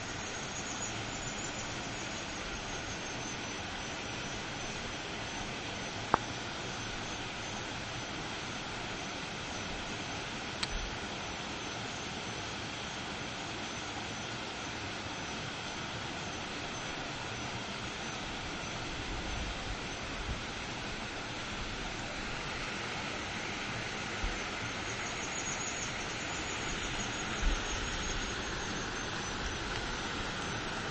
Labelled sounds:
White-throated Dipper (Cinclus cinclus)
- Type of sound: alarm call, call
- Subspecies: aquaticus
- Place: Przystanek autobusowy (near Rzyki), Powiat wadowicki, Małopolskie, Poland
- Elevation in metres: 550
- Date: 2021-06-03 10:30